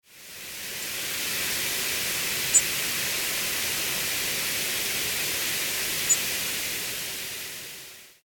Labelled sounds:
European Robin (Erithacus rubecula)
- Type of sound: nocturnal flight call
- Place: Solberga, Sweden
- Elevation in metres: 40
- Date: 2021-09-22 02:46